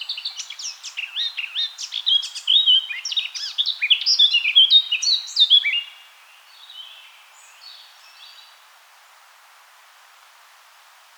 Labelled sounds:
Eurasian Blackcap (Sylvia atricapilla)
- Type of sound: song